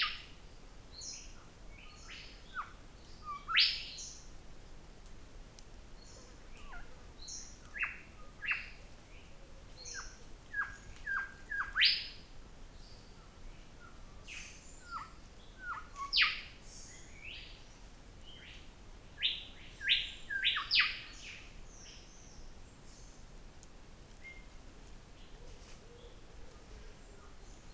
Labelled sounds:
Mangrove Golden Whistler (Pachycephala melanura)
- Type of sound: song